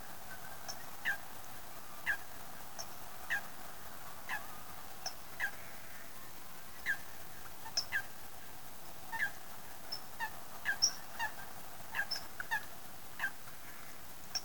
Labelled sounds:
Eurasian Coot (Fulica atra)